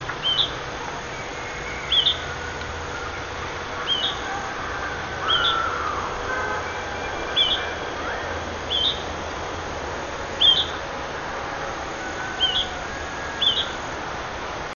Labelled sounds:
Blue-winged Minla (Actinodura cyanouroptera)
- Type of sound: call
- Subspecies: orientalis
- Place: Sapa, Vietnam
- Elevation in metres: 1600
- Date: 2009-04-06 15:30